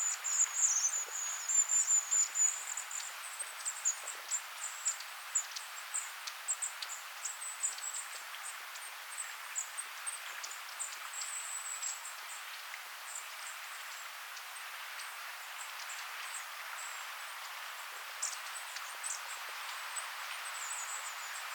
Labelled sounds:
Long-tailed Tit (Aegithalos caudatus)